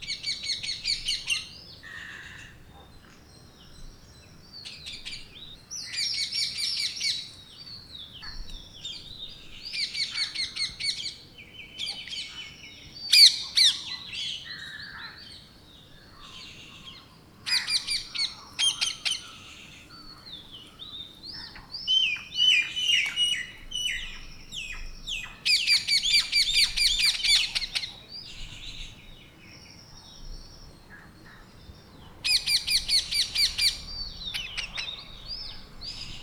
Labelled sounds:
Rose-ringed Parakeet (Psittacula krameri)
- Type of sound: call
- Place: IIT Madras, Chennai, Tamil Nadu, India
- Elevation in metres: 10
- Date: 2019-04-16 06:08